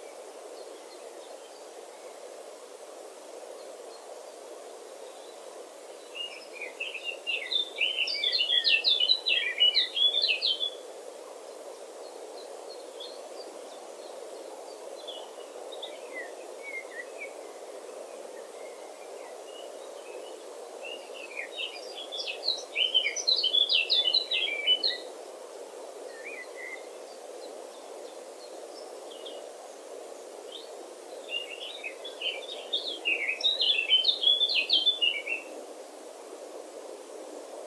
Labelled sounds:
Eurasian Blackcap (Sylvia atricapilla)
- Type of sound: song